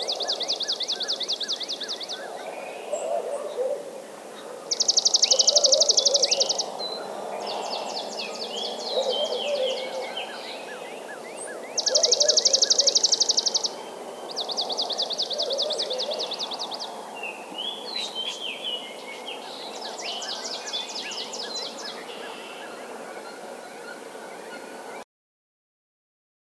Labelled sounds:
Swamp Sparrow (Melospiza georgiana)
- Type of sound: song